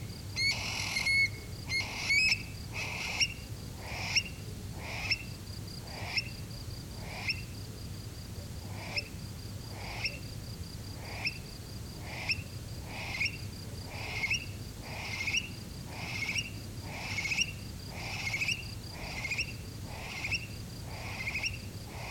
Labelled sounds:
Eurasian Stone-curlew (Burhinus oedicnemus)
- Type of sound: song